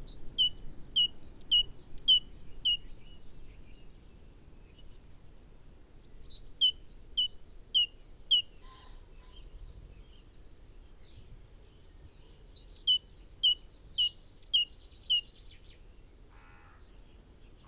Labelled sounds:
Great Tit (Parus major)
- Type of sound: song